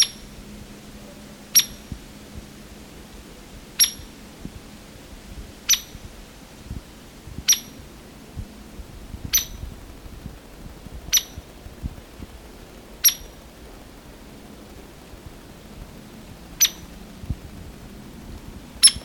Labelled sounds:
Hairy Woodpecker (Leuconotopicus villosus)
- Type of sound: call